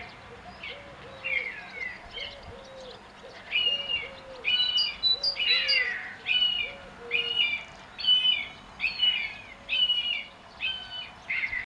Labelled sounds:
Great Tit (Parus major)
- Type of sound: song